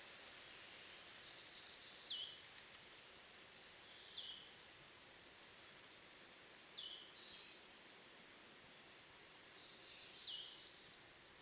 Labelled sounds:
Golden-cheeked Warbler (Setophaga chrysoparia)
- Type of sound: song